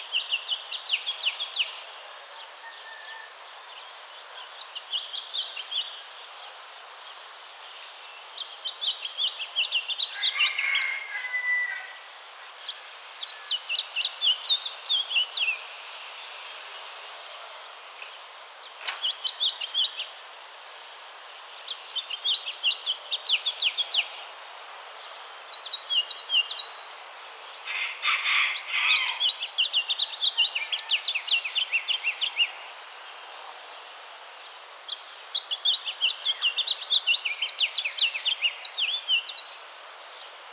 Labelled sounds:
House Finch (Haemorhous mexicanus)
- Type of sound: song
- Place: Xochimilco (near Ciudad de México), Ciudad de México, Mexico
- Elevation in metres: 2300
- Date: 2020-02-24 07:00
- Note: MA1Len 13 PARABOLA EN TASCAM DR-40X